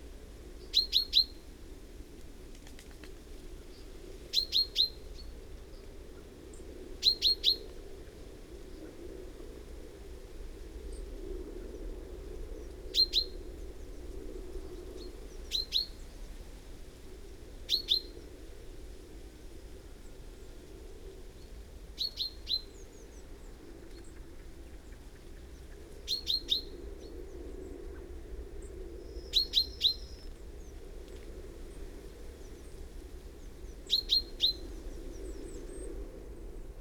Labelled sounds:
Common Chaffinch (Fringilla coelebs)
- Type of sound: call